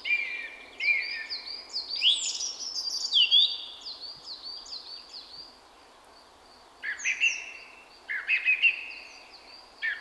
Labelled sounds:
Song Thrush (Turdus philomelos)
- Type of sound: song